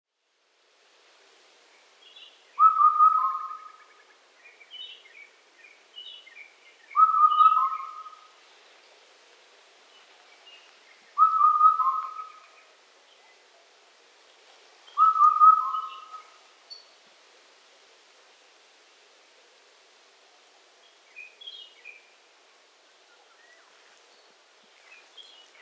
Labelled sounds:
Indian Cuckoo (Cuculus micropterus)
- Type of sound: song
- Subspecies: micropterus
- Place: Haiwan Forest Park, Fengxian, Shanghai, China
- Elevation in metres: 0
- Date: 2021-05-30 08:30